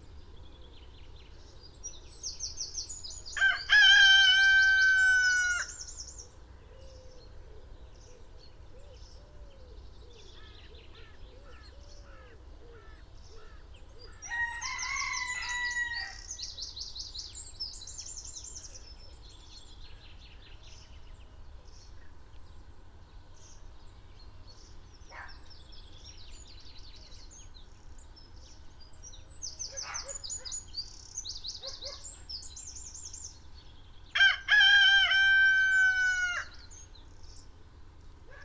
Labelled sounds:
Red Junglefowl (Gallus gallus)
- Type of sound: song